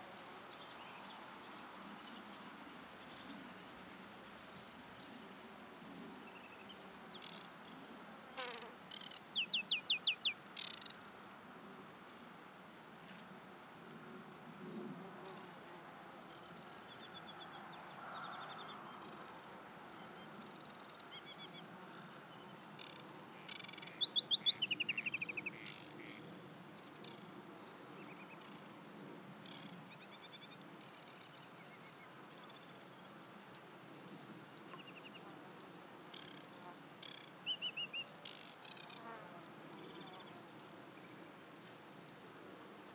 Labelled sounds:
Aquatic Warbler (Acrocephalus paludicola)
- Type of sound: song